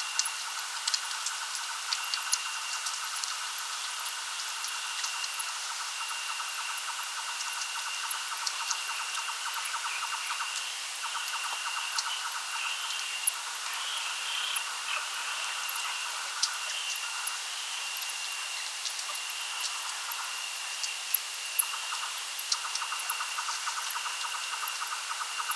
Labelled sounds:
Red-necked Nightjar (Caprimulgus ruficollis)
- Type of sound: song